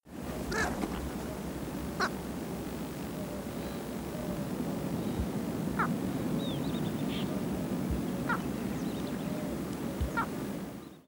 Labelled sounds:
Squacco Heron (Ardeola ralloides)
- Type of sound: flight call
- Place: East Khwar, Salalah, Oman
- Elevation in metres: 0
- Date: 2013-01-08 17:00